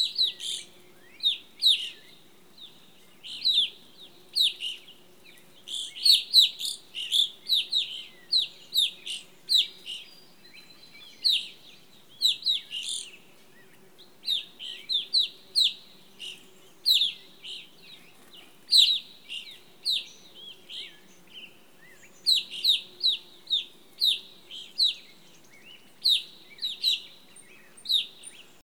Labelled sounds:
Evening Grosbeak (Hesperiphona vespertina)